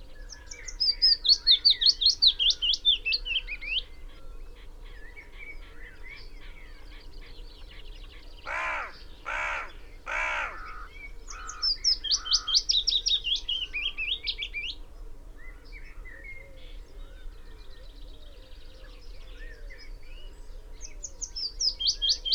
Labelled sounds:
Willow Warbler (Phylloscopus trochilus)
- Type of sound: song